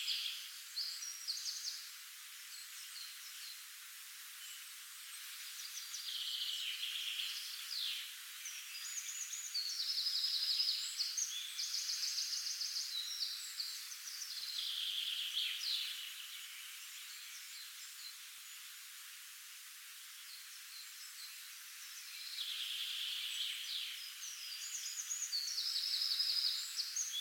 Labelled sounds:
Eurasian Wren (Troglodytes troglodytes)
- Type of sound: song